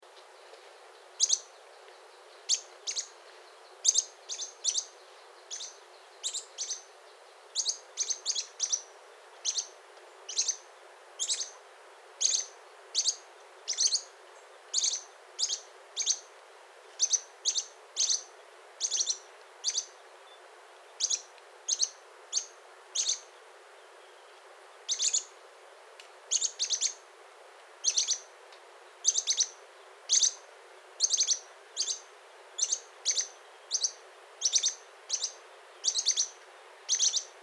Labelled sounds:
Pallid Spinetail (Cranioleuca pallida)
- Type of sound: call
- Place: Parna Caparaó, Alto Caparaó, Minas Gerais, Brazil
- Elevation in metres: 1880
- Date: 2016-10-31 15:00
- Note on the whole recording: Spontaneous call. A flock ( 5 birds) foraging in the bushes